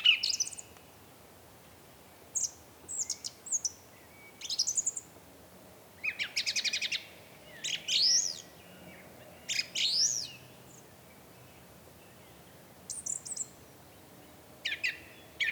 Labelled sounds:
Song Thrush (Turdus philomelos)
- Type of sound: song